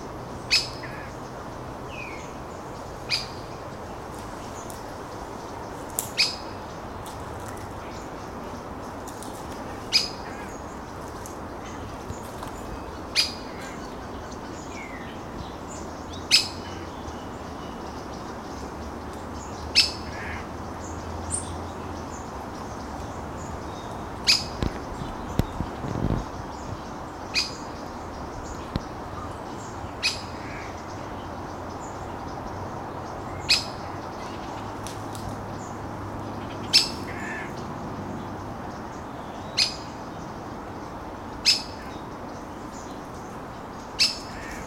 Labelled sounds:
Squirrel Cuckoo (Piaya cayana)
- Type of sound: call